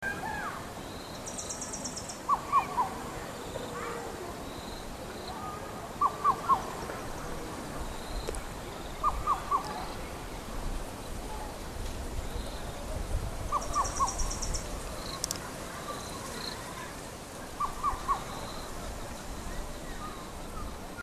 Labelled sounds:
Madagascar Cuckoo (Cuculus rochii)
- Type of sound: song
- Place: Lac Le Carat, Ambatofotsy, 20kms South of Antananarivo, Madagascar
- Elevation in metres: 1270
- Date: 2012-01-24